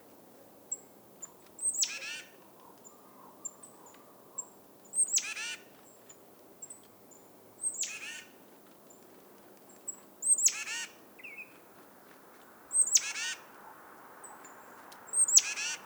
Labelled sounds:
Tufted Titmouse (Baeolophus bicolor)
- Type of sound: call, subsong
- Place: Stony Man Overlook, SNP, Page County, Virginia, United States
- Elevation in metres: 950
- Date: 2024-02-06 10:35